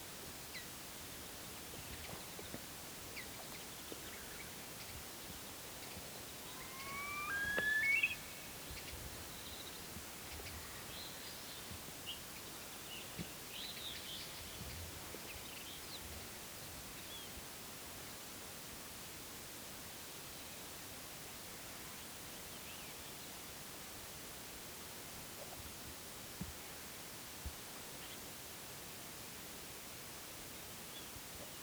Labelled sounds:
Caspian Snowcock (Tetraogallus caspius)
- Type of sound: song
- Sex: male
- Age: adult
- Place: Pınarbaşı Köyü, Çamardı, Niğde, Turkey
- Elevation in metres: 3200
- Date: 2023-05-09 06:00